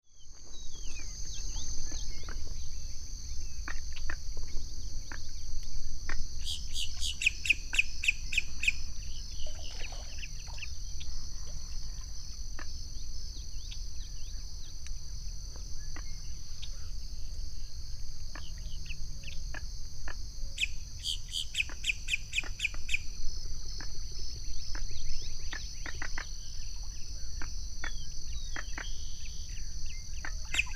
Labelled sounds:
King Rail (Rallus elegans)
- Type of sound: call
- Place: Ochopee, Collier County, Florida, United States
- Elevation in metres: 0
- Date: 2022-02-26 07:56
- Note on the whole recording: tek